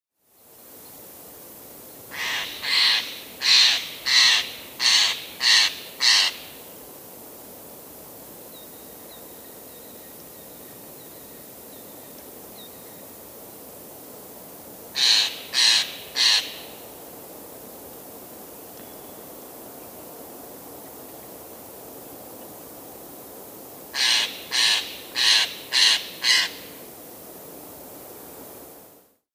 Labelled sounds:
Steller's Jay (Cyanocitta stelleri)
- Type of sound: call
- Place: Mount Laguna, Noble Canyon trail, San Diego County, California, United States
- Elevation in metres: 1700
- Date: 2017-02-08 09:11